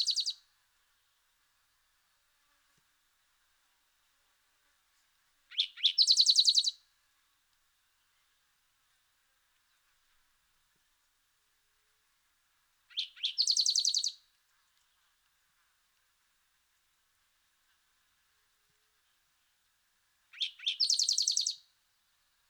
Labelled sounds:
Spotted Towhee (Pipilo maculatus)
- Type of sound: song